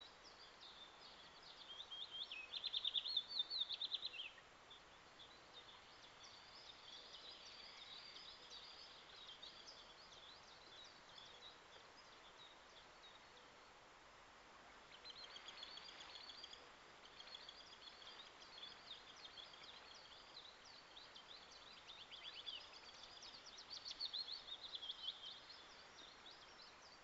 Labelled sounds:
Willow Warbler (Phylloscopus trochilus)
- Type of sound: song, immitation song ficedula albicilla
- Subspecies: yakutensis
- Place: Russian Federation Kilemarskiy rayon, Mari El Republic, Russian Federation
- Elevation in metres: 90
- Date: 2013-04-30 06:00